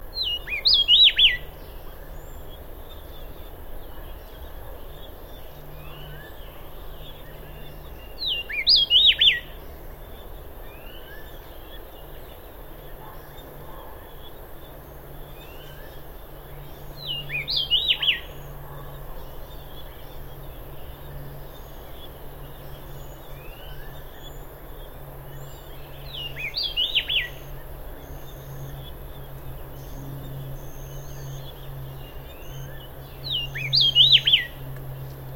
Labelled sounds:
Spot-breasted Wren (Pheugopedius maculipectus)
- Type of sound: song
- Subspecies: canobrunneus
- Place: Mecayapan, Mecayapan, Veracruz, Mexico
- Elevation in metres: 320
- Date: 2017-06-26 09:00